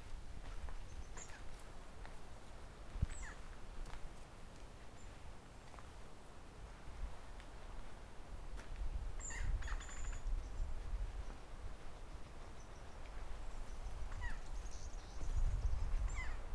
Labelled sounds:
Powerful Woodpecker (Campephilus pollens)